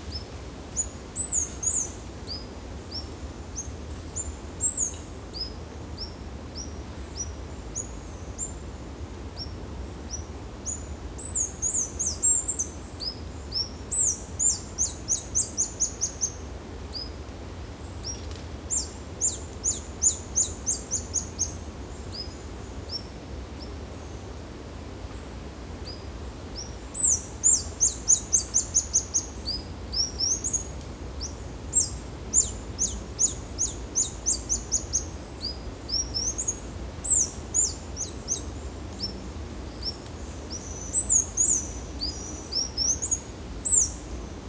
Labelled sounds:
Reddish Hermit (Phaethornis ruber)